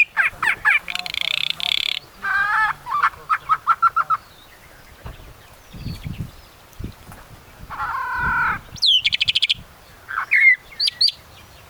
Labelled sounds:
Long-tailed Mockingbird (Mimus longicaudatus)
- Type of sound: song